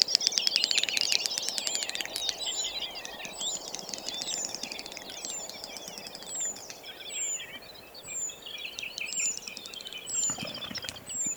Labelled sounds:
Great Snipe (Gallinago media)
- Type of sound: lekking display male